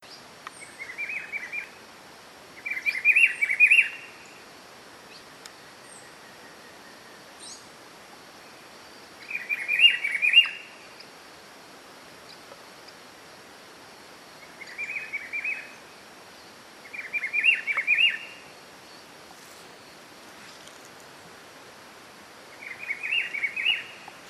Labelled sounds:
Rufous-browed Peppershrike (Cyclarhis gujanensis)
- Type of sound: song
- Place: Brusque, Bairro Santa Rita Santa Catarina, Brazil
- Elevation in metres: 20
- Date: 2011-03-18 11:04